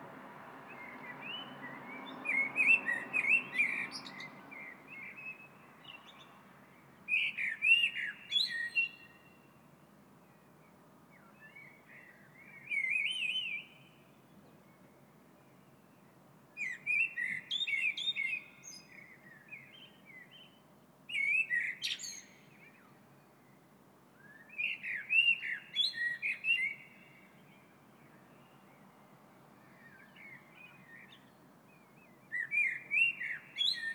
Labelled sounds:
Common Blackbird (Turdus merula)